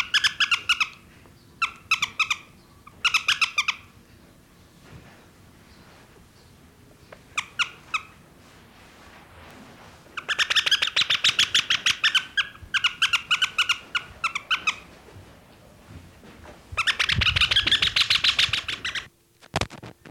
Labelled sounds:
Fairy Prion (Pachyptila turtur)
- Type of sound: song